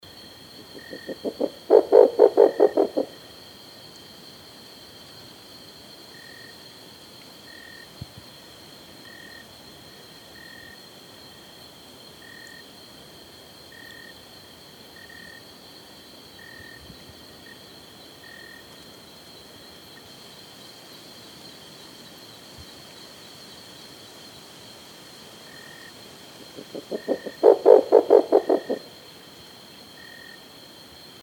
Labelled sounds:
Rusty-barred Owl (Strix hylophila)
- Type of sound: song
- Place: Parque Estadual Intervales, SP, Brazil
- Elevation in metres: 850
- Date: 2007-10-03 22:13
- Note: Response to playback. Interval shortened (original interval was 1m12s.)